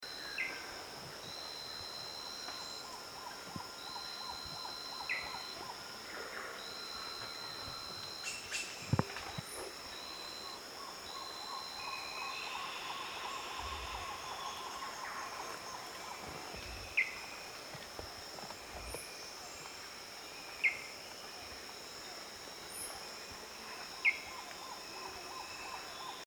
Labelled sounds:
Black-chested Tyrant (Taeniotriccus andrei)
- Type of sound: call
- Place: Reserva Biologica do Gurupi, Brazil
- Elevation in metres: 190
- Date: 2019-12-04 07:30